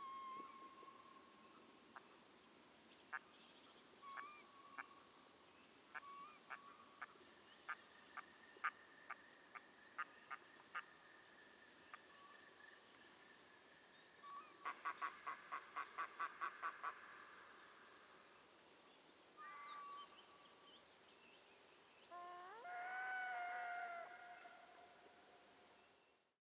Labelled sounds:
Red-throated Loon (Gavia stellata)